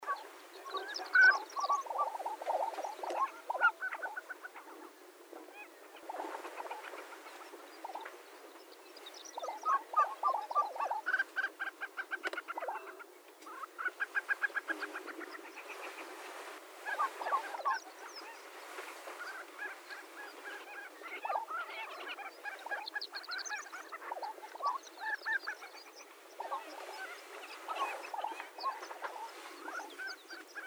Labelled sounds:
Lesser Prairie Chicken (Tympanuchus pallidicinctus)
- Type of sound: call, song
- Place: Holly, Prowers County, Colorado, United States
- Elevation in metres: 1000
- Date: 2009-04-14 06:00
- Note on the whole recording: Natural lekking sounds from a group of about 7-8 males and 3-5 females in shortgrass prairie. Just light enough to see color predawn. Males performed a lot of strutting maneuvers and short hop-flutters into the air